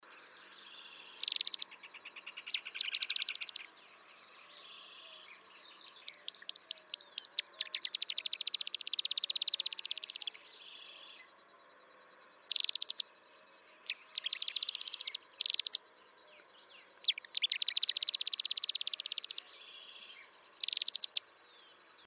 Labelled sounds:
White-crested Tyrannulet (Serpophaga subcristata)
- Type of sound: song
- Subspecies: straminea
- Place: Brazil Barra do Quaraí, Brazil
- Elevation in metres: 50
- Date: 2004-08-27 08:18